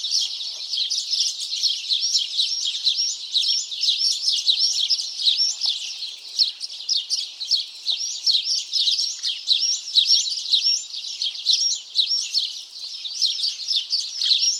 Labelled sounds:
Spanish Sparrow (Passer hispaniolensis)